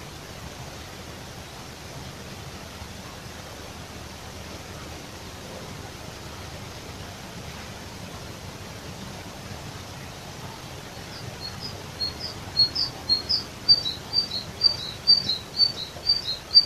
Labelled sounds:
Great Tit (Parus major)
- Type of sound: song